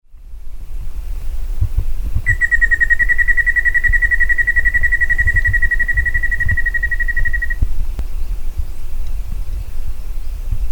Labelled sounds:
Chestnut Antpitta (Grallaria blakei)
- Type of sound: song
- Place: Abra Patricia, Amazonas, Peru
- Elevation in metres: 2700
- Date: 2008-12-20 10:40